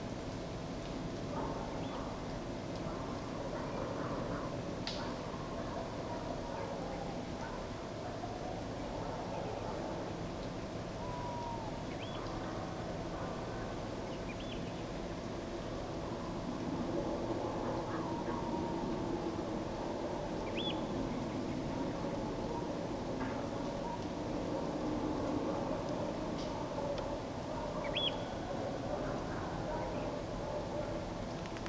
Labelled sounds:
Eurasian Oystercatcher (Haematopus ostralegus)
- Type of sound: nocturnal flight call
- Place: Les Molières, Essonne, Île-de-France, France
- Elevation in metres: 170
- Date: 2022-05-10 04:09